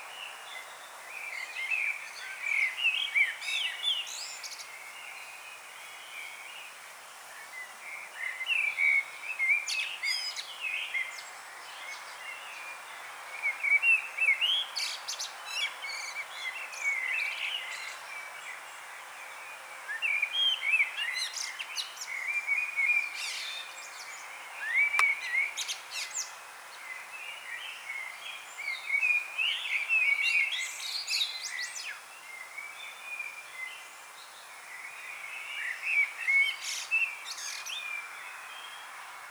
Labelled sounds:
Common Blackbird (Turdus merula)
- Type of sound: song